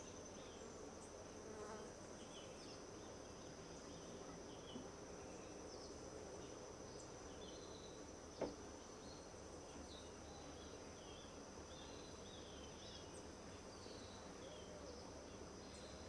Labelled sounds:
Guayaquil Woodpecker (Campephilus gayaquilensis)